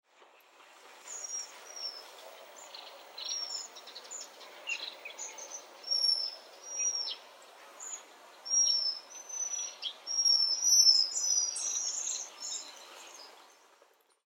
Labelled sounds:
Japanese Waxwing (Bombycilla japonica)
- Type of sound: call
- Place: Jiuke Lvzhou Park, Shanghai, China
- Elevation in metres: 0
- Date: 2020-05-09 14:00